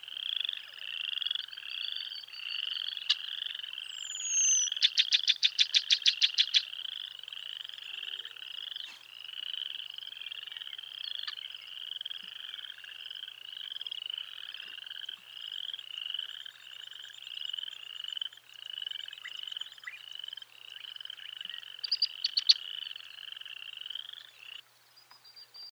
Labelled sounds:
Red-winged Blackbird (Agelaius phoeniceus)